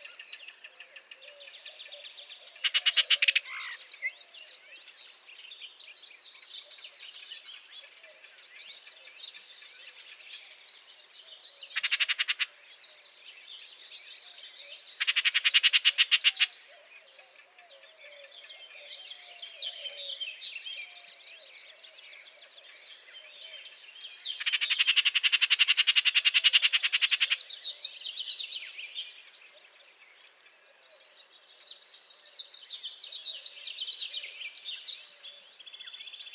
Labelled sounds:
Bullock's Oriole (Icterus bullockii)